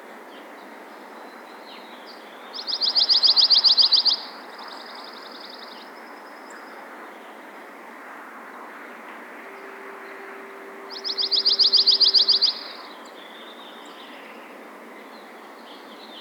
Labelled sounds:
Dark-eyed Junco (Junco hyemalis)
- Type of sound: song